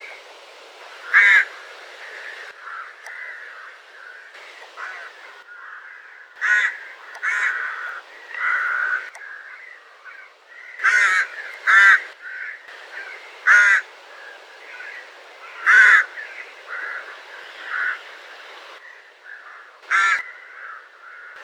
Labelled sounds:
Rook (Corvus frugilegus)
- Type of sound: call
- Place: Comuna Sarichioi, Județul Tulcea, Romania
- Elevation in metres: 50
- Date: 2014-05-05 08:00